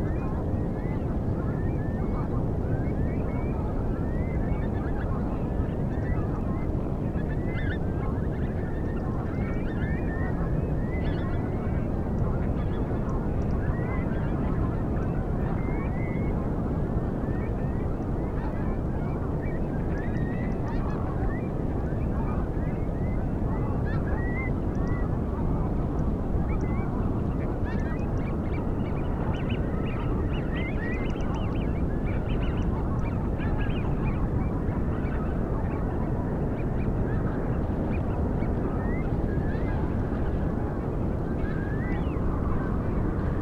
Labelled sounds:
Pink-footed Goose (Anser brachyrhynchus)